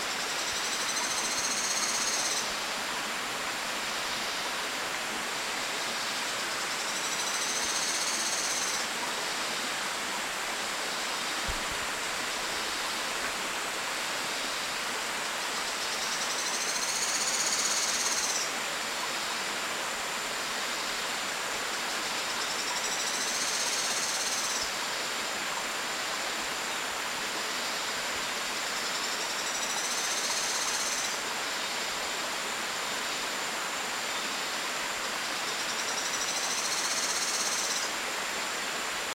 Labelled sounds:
Sharp-tailed Streamcreeper (Lochmias nematura)
- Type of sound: song